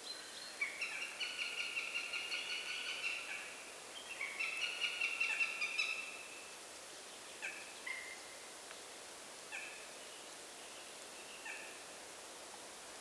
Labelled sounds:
Northern Goshawk (Accipiter gentilis)
- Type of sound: song